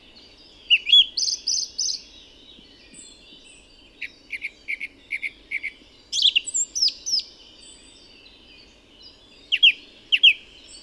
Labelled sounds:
Song Thrush (Turdus philomelos)
- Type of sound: song
- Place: Anglet, Pyrénées-Atlantiques, Nouvelle-Aquitaine, France
- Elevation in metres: 10
- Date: 2017-05-22 06:30